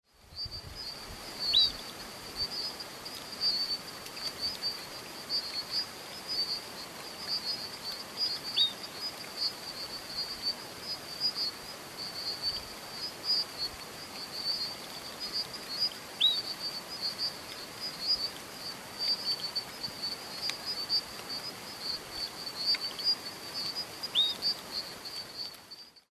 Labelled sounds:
White-crested Elaenia (Elaenia albiceps)
- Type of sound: call
- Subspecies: griseigularis
- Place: Carretera El Cisne - Ambocas, Loja, Ecuador
- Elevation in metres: 1600
- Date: 2010-12-27 10:30